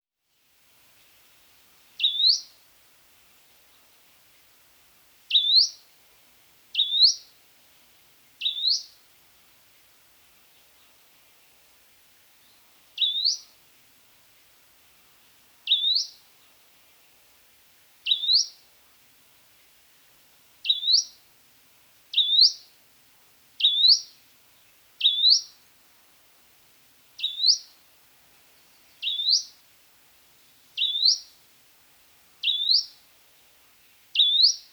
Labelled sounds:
Hutton's Vireo (Vireo huttoni)
- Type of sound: song
- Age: adult
- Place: Madera Canyon area, AZ, United States
- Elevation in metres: 1500
- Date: 2022-05-04 09:06